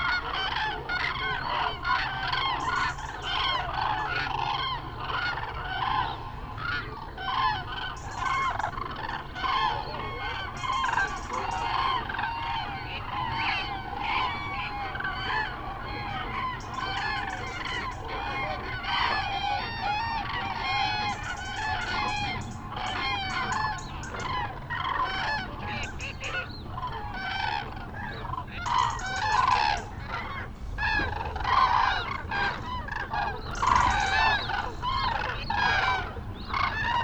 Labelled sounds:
Common Crane (Grus grus)
- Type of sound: flight call